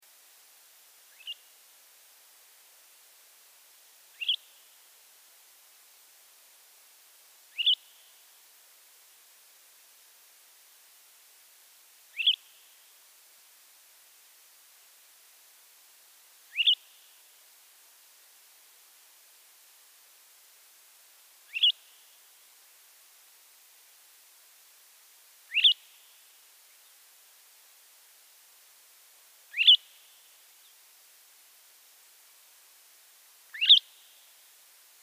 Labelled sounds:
LeConte's Thrasher (Toxostoma lecontei)
- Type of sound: call
- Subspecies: arenicola
- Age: adult
- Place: N of Laguna Manuela, Ensenada, Baja California, Mexico
- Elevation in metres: 10
- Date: 2021-04-22 06:09
- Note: same bird (or at least same terriotry), which I disturbed from a clump of shrubs on a dune, and it was alarmed or curious, and actually came closer and called from a shrub; (this is individual/territory no 1 of three recorded today)